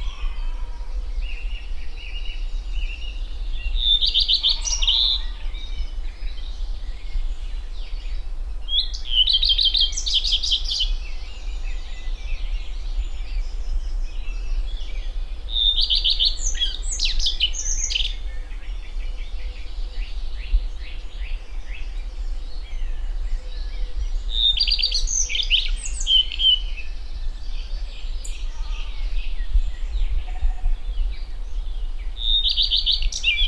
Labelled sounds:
Common Redstart (Phoenicurus phoenicurus)
- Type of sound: song